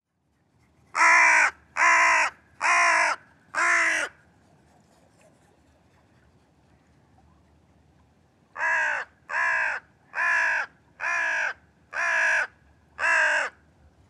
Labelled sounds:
Hooded Crow (Corvus cornix)
- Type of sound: call, wing beats
- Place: Bådahällan, Umeå Municipality, Västerbotten County, Sweden
- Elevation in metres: 0
- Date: 2023-04-11 16:00